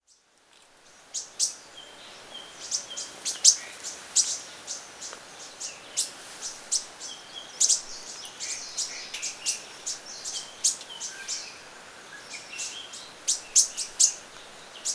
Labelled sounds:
Mrs. Gould's Sunbird (Aethopyga gouldiae)
- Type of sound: call
- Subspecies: dabryii
- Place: Sun Ju Viewpoint, Doi Lang, Thailand
- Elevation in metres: 2100
- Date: 2020-12-17 07:33